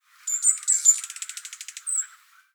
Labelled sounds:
Green-backed Firecrown (Sephanoides sephaniodes)
- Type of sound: begging call, call
- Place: Corel, Talca, VII Región, Chile
- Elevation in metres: 550
- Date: 2017-07-22 13:00